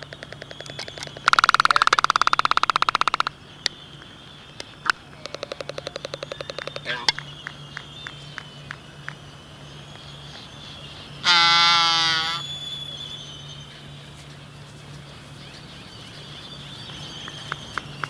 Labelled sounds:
Laysan Albatross (Phoebastria immutabilis)